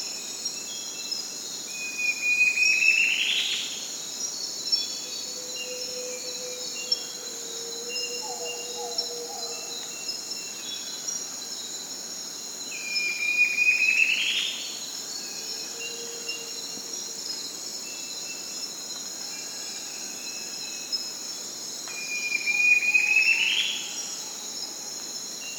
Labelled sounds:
Curve-billed Scythebill (Campylorhamphus procurvoides)
- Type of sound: song